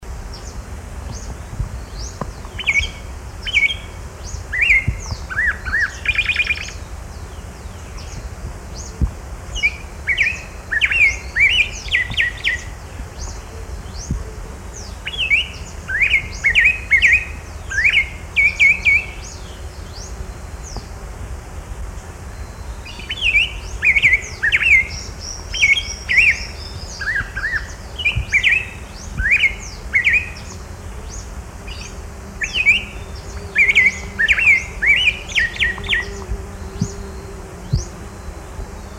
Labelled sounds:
Black-backed Grosbeak (Pheucticus aureoventris)
- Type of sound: song
- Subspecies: aureoventris
- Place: Chuquisaca: Cerro Palmarcito, Bolivia
- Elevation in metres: 2450
- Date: 1995-03-14